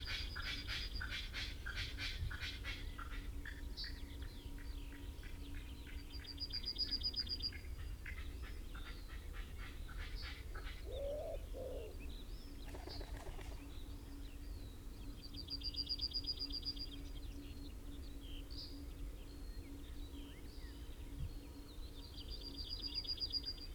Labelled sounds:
Red-legged Partridge (Alectoris rufa)
- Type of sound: call
- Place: Ryedale District (near Helperthorpe), North Yorkshire, England, United Kingdom
- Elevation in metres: 90
- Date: 2016-05-29 06:35